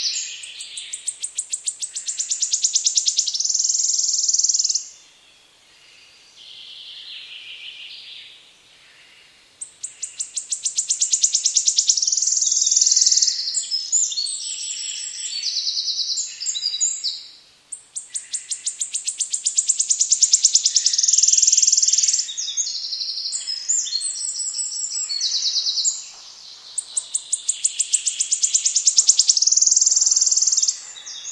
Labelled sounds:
Wood Warbler (Phylloscopus sibilatrix)
- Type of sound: song